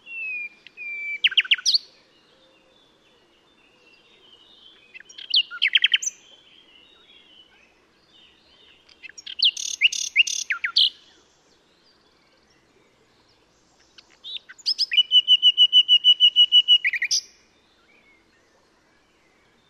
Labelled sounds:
Common Nightingale (Luscinia megarhynchos)
- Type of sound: song